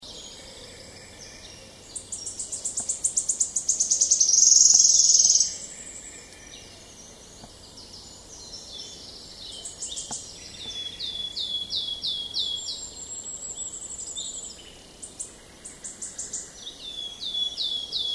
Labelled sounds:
Wood Warbler (Phylloscopus sibilatrix)
- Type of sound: song
- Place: Quinçay, Vienne, Aquitaine-Limousin-Poitou-Charentes, France
- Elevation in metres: 130
- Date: 2016-05-01 07:00
- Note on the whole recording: Beeches and oaks. An unpaired male